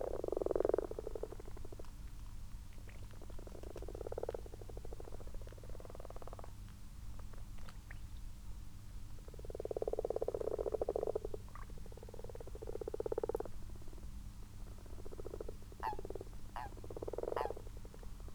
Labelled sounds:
Common Frog (Rana temporaria)
- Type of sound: advertisement call